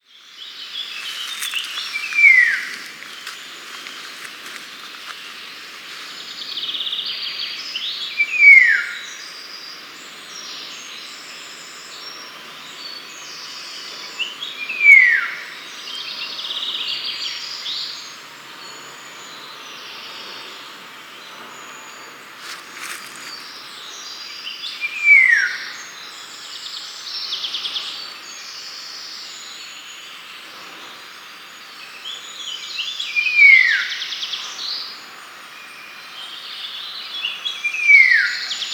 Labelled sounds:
Eurasian Golden Oriole (Oriolus oriolus)
- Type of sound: song
- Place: Broekpolder, Vlaardingen, Netherlands
- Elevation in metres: 0
- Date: 2019-05-16 09:48
- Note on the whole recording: Two song types. Filtered in low-frequency range